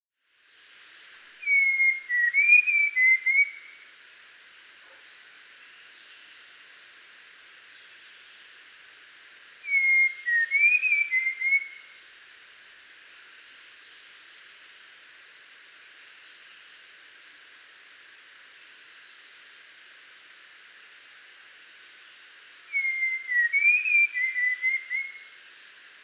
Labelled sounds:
Spot-winged Thrush (Geokichla spiloptera)
- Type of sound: song
- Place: Kitulgala village area, Sri Lanka
- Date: 2016-03-20 8:30